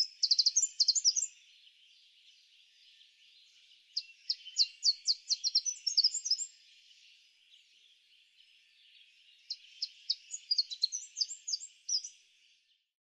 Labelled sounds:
Purple-banded Sunbird (Cinnyris bifasciatus)
- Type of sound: song